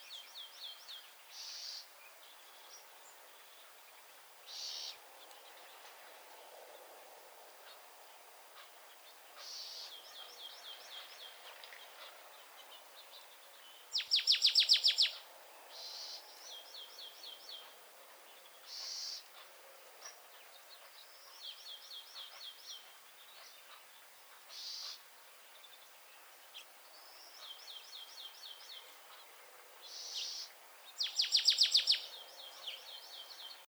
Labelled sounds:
Canyon Towhee (Melozone fusca)
- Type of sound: song